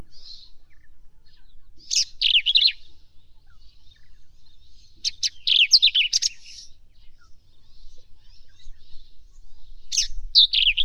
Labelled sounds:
Pied Wheatear (Oenanthe pleschanka)
- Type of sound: song
- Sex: male
- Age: adult
- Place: Högönö-Taranaiin-Hüree, Rashaant, Bulgan, Mongolia
- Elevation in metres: 1400
- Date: 2023-06-02 06:53